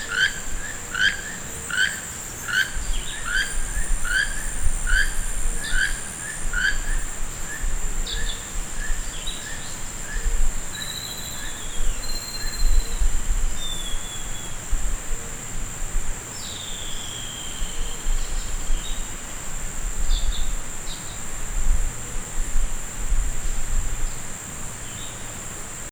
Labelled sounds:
Keel-billed Toucan (Ramphastos sulfuratus)
- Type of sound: song